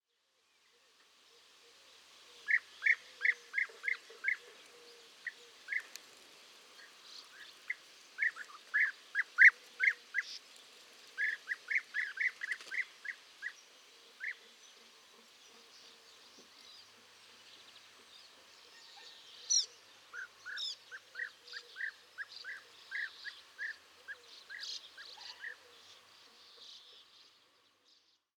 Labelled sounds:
European Bee-eater (Merops apiaster)
- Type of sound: call, flight call
- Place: Tiszagyenda, Tiszafüred District, Jász-Nagykun-Szolnok, Hungary
- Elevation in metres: 90
- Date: 2021-07-02 7:39